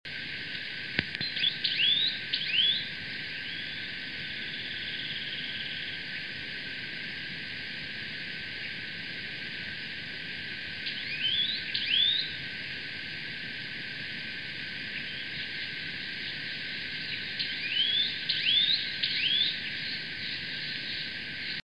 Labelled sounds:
Black-capped Foliage-gleaner (Philydor atricapillus)
- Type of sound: song
- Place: Juquitibia, Sao Paolo State, Brazil
- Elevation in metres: 685